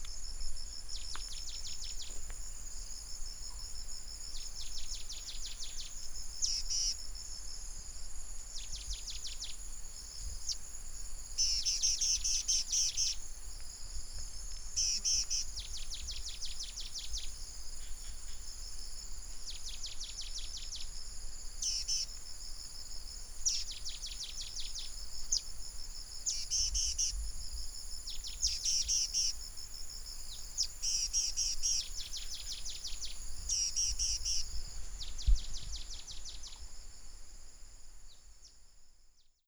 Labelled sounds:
Rufescent Prinia (Prinia rufescens)
- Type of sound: call